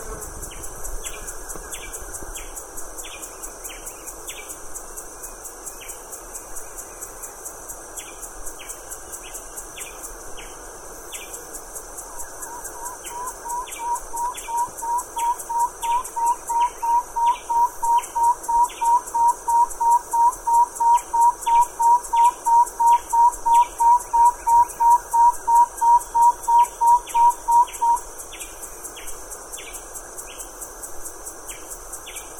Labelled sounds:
Spotted Bamboowren (Psilorhamphus guttatus)
- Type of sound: song